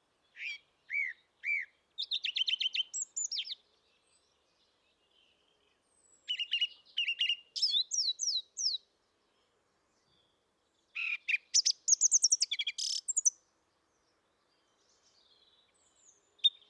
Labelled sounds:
Song Thrush (Turdus philomelos)